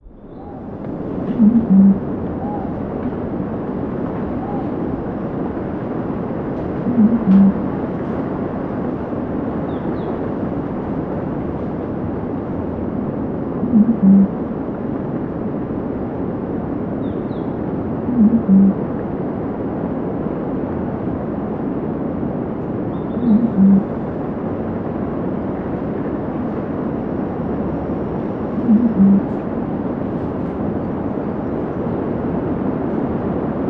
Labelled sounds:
White-bellied Imperial Pigeon (Ducula forsteni)
- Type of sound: song
- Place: Gunung Mahawu, Minahasa, North Sulawesi, Indonesia
- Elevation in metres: 1250
- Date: 2023-07-30 16:42